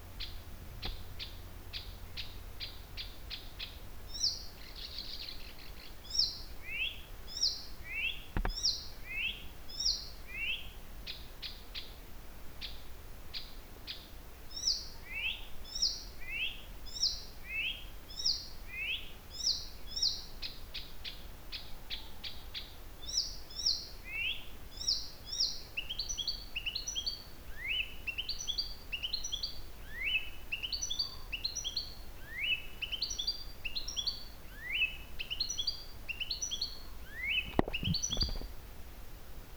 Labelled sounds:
Blyth's Reed Warbler (Acrocephalus dumetorum)
- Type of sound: song